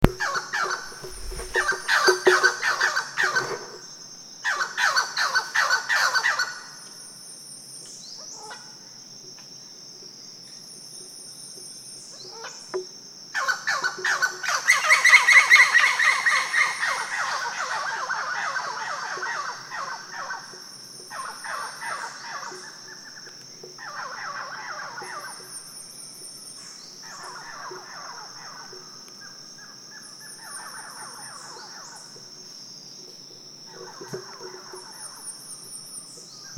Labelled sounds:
Red-browed Amazon (Amazona rhodocorytha)
- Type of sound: call, flight call
- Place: Porto Seguro, Bahia, Brazil
- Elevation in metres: 80
- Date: 2014-09-24 07:00
- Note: FCF01294 - Fonoteca Casa da Floresta